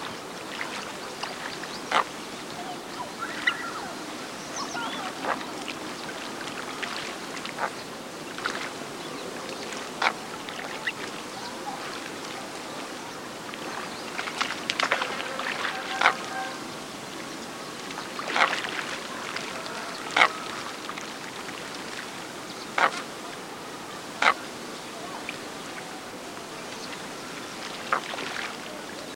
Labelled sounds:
Andean Coot (Fulica ardesiaca)
- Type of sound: call